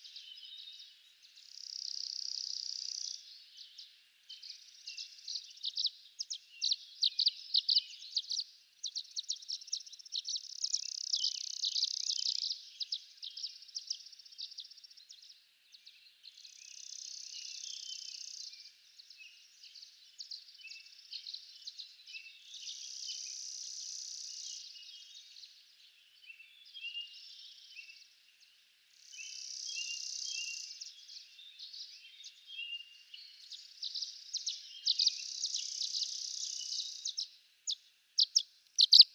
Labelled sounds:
Chipping Sparrow (Spizella passerina)
- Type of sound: song